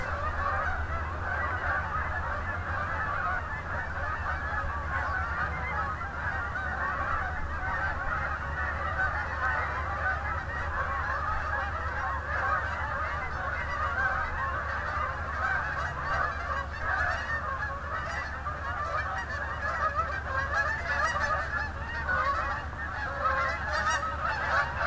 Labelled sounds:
Canada Goose (Branta canadensis)
- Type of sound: flight call
- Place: Scarboro Train Station, Briarcliff Manor, New York, United States
- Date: 2011-12-31 16:30
- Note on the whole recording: 200 to 300 birds, four separate groups fly over, then join together and land in cove